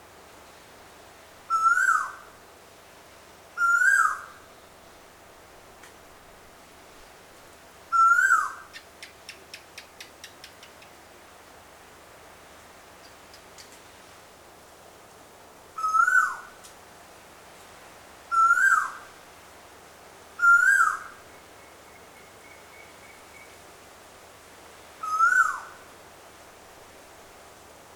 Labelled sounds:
Asian Koel (Eudynamys scolopaceus)
- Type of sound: call